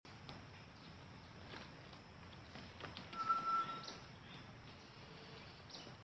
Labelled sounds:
Thicket Tinamou (Crypturellus cinnamomeus)
- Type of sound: song
- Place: Cerro Guazapa-Sendero La Mora, Suchitoto, Cuscatlán, El Salvador
- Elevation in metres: 550
- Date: 2014-10-05 08:30